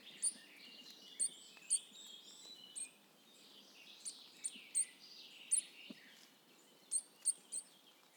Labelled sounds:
Eurasian Nuthatch (Sitta europaea)
- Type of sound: call
- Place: Ärtsjöarna, Falun, Sweden
- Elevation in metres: 180
- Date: 2014-06-07 05:06
- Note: Calls from a group of birds moving around in the trees close to the lake